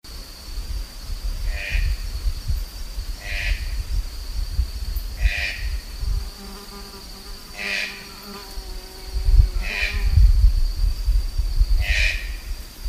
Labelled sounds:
Green-billed Toucan (Ramphastos dicolorus)
- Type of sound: alarm call, call
- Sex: female, male
- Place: Parque Provincial Cruce Caballero, San Pedro, Misiones, Argentina
- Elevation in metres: 650
- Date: 2016-12-16 09:00
- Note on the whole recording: Two adults with recently fledged young nearby, calling from about 60ft up in a large tree. Amplified with Audacity